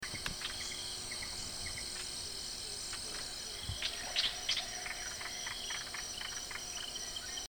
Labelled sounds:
Streak-eared Bulbul (Pycnonotus conradi)
- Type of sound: call
- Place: Sangkrous Preychheu Community Forest, Cambodia
- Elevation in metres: 60
- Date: 2010-11-14 07:45